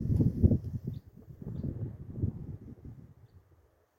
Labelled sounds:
Red Crossbill (Loxia curvirostra)
- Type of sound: flight call
- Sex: male
- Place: Christiansø, Denmark
- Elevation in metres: 10
- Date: 2021-10-28 11:00